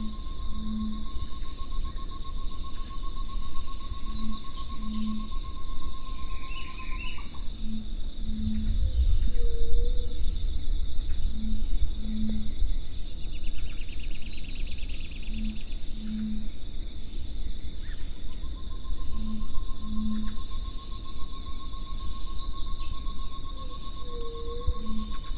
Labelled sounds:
Red-ruffed Fruitcrow (Pyroderus scutatus)
- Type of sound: song